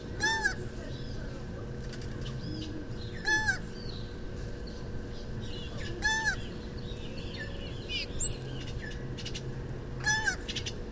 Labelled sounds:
Sinaloa Crow (Corvus sinaloae)
- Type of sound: call
- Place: end of main street San Pancho Nayarit Mexico, Mexico
- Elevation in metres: 10
- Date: 2017-02-05 08:30
- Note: wilstronics mono amplified DR05